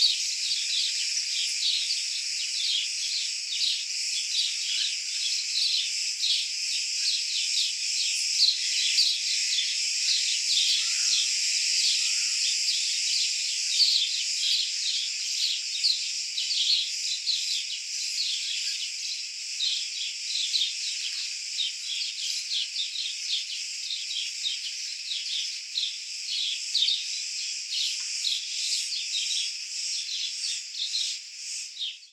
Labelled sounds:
Italian Sparrow (Passer italiae)
- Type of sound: call